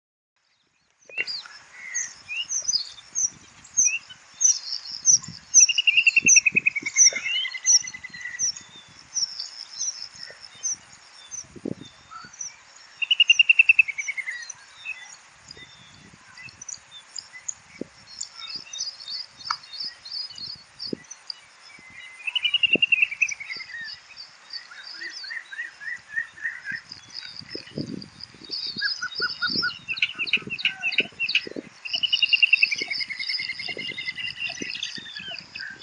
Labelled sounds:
Common Babbler (Argya caudata)
- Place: Virar, Thane, Maharashtra, India
- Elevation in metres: 0
- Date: 2021-07-01 16:30